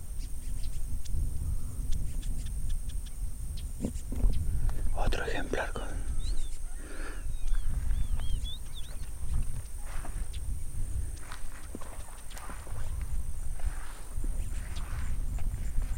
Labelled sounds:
Ibera Seedeater (Sporophila digiacomoi)
- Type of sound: song